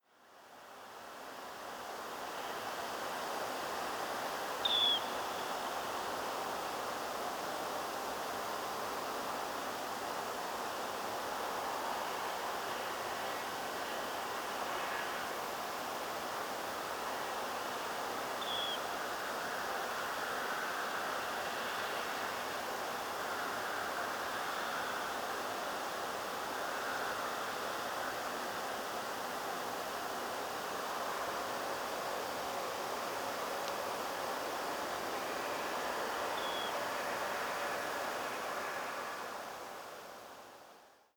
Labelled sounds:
Dunlin (Calidris alpina)
- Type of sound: nocturnal flight call
- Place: Tarnos, Landes, Nouvelle-Aquitaine, France
- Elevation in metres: 40
- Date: 2021-08-11 02:55